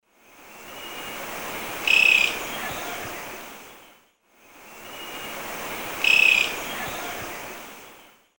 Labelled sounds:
Cinnamon-breasted Tody-Tyrant (Hemitriccus cinnamomeipectus)
- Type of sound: song
- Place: San Martín: near Alto Nieve, Abra Patricia, Peru
- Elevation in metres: 1900